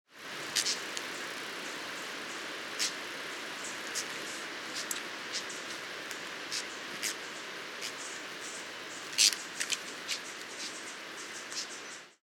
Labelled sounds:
Talamanca Hummingbird (Eugenes spectabilis)
- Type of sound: call
- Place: Cabañas los Quetzales, Panama
- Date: 2015-03-02 15:00